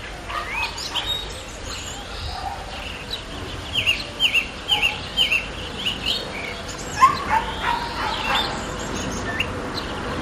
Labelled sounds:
Song Thrush (Turdus philomelos)
- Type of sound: song